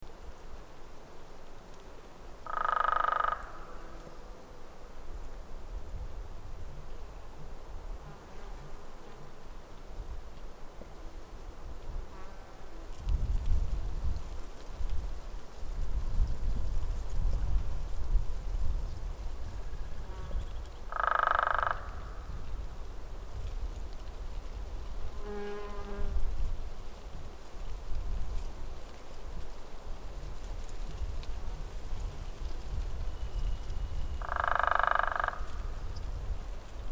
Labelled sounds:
Hairy Woodpecker (Leuconotopicus villosus)
- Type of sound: drumming
- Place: Mt Baker-Snoqualmie NF, Washington (not exact location), United States
- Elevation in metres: 1200
- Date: 2015-06-16 13:32
- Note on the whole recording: Subspecies not clear - on range perhaps harrisi